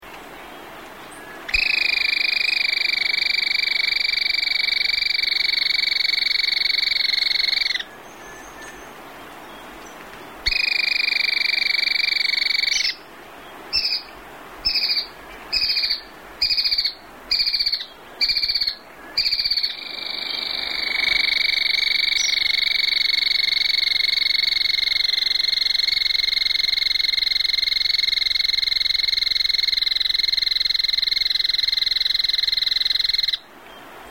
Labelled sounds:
Trilling Tapaculo (Scytalopus parvirostris)
- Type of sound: alarm call
- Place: Aguirre - Incachaca; third camp, Cochabamba, Bolivia
- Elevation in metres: 2900
- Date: 1994-11-24 7:00
- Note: A pair probably. After playback of a song